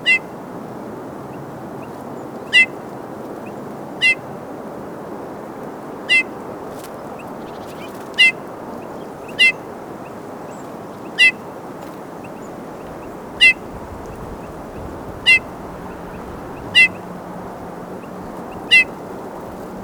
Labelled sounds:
Eurasian Bullfinch (Pyrrhula pyrrhula)
- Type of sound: call